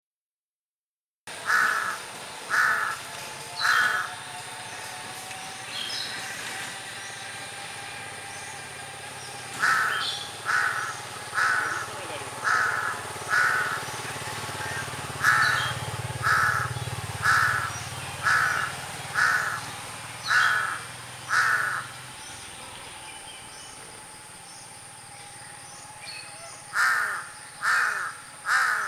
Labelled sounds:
Large-billed Crow (Corvus macrorhynchos)
- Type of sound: call
- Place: eBird Hotspot: Chittagong University Campus (Chattogram), Chittagong District, Chittagong Division, Bangladesh
- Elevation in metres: 40
- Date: 2022-08-05 12:30
- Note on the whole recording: Recorded with my ZOOM H5 Handy Recorder. High Pass Filter applied with Audacity. Crow and Asian Pied Starlings eating from some garbage next to the road